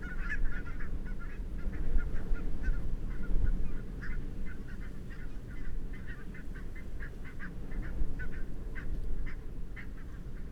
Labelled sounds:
Barnacle Goose (Branta leucopsis)